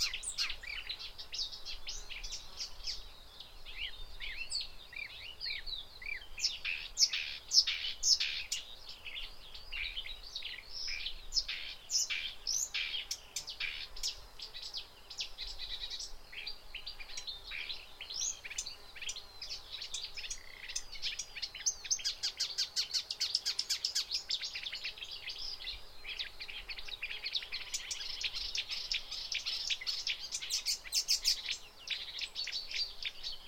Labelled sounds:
Marsh Warbler (Acrocephalus palustris)
- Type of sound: song